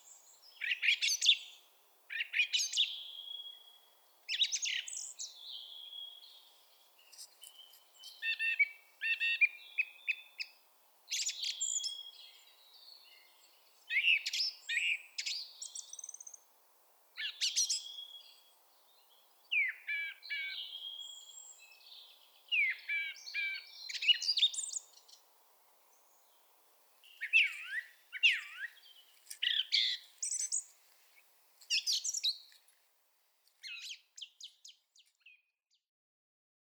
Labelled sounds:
Song Thrush (Turdus philomelos)
- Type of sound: song